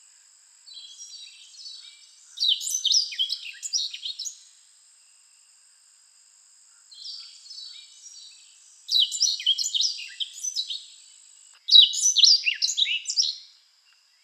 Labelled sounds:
Orange-billed Nightingale-Thrush (Catharus aurantiirostris)
- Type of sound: song